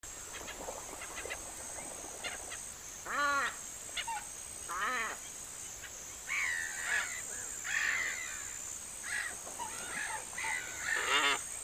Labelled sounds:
Glossy Ibis (Plegadis falcinellus)
- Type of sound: flight call
- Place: brazo del este, sevilla, andalucía, Spain
- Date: 2016-04-07
- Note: Grabado cerca de una charca rodeada de juncos y cercana a un valdío